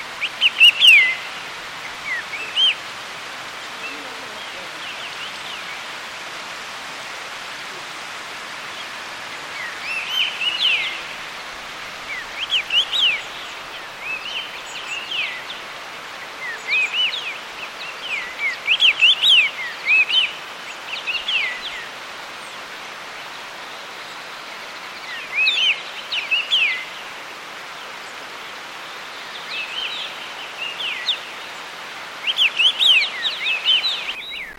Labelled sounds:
Brown-cheeked Laughingthrush (Trochalopteron henrici)